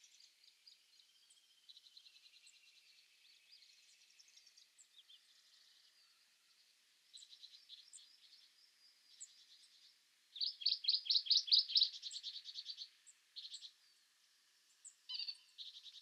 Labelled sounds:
Dusky Warbler (Phylloscopus fuscatus)
- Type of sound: song